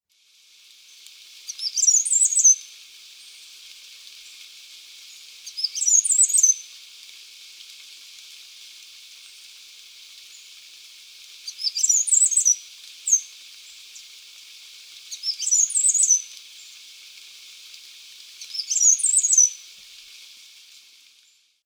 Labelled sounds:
Mountain Wren (Troglodytes solstitialis)
- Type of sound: song
- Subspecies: solstitialis
- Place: Napo: 'Cabañas San Isidro', 1-2 km SW Cosanga, Ecuador
- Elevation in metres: 1940